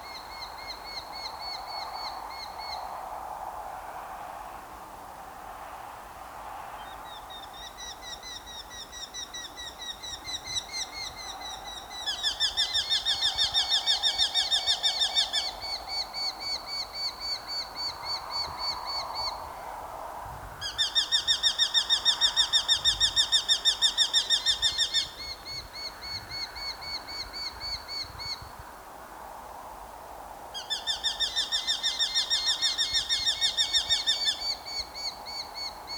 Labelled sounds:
Eurasian Hobby (Falco subbuteo)
- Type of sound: call